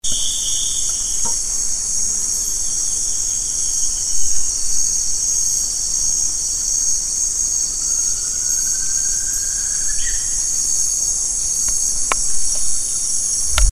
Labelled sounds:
Greyish Mourner (Rhytipterna simplex)
- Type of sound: song
- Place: Playa del Valle, Orellana, Ecuador
- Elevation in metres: 300
- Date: 2014-09-30 16:00
- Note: Bosque de tierra firme